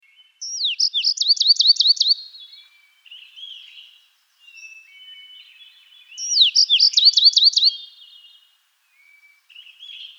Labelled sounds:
Yellow-eyed Junco (Junco phaeonotus)
- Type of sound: song
- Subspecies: palliatus
- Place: West Turkey Creek, Chiricahua Mtns, Cochise County, Arizona, United States
- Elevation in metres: 1900
- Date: 2020-06-30 19:04